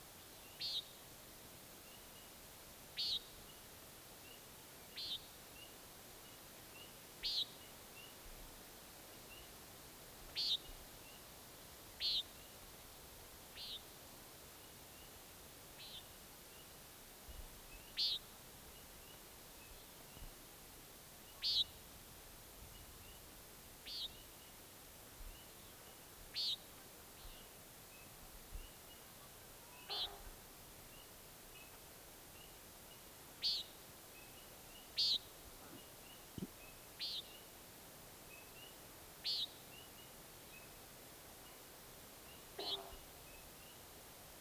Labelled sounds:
Common Nighthawk (Chordeiles minor)